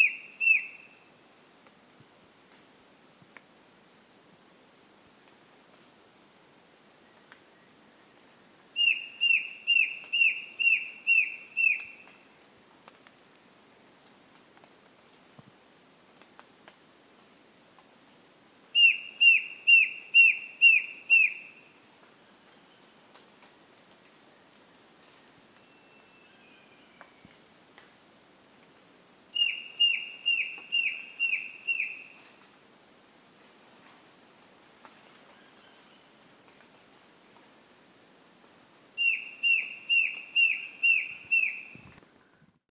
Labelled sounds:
Black-headed Antbird (Percnostola rufifrons)
- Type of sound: song